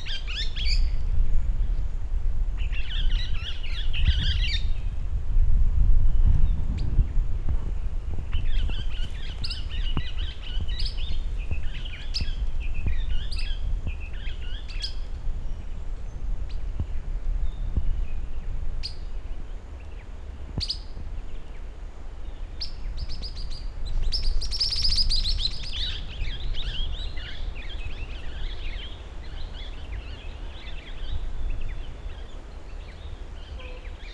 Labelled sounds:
Swift Parrot (Lathamus discolor)
- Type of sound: call